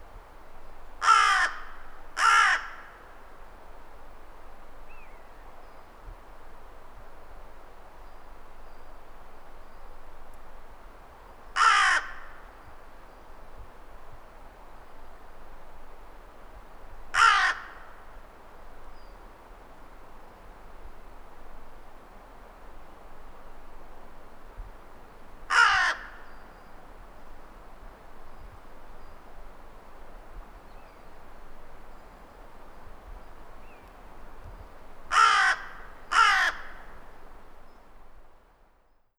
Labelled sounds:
Carrion Crow (Corvus corone)
- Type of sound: call